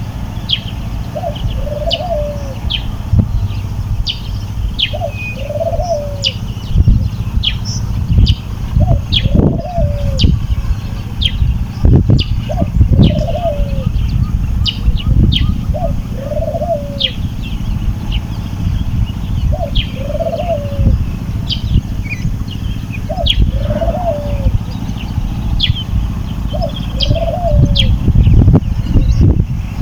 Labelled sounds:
African Collared Dove (Streptopelia roseogrisea)